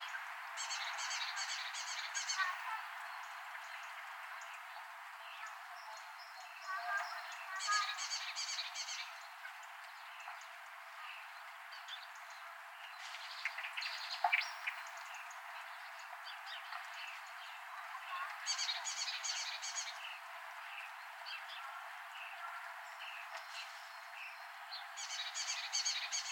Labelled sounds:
Eurasian Blue Tit (Cyanistes caeruleus)
- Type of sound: call
- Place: Bobingen / Schwettinger -in Bayern, Germany
- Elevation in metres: 516
- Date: 2021-02-16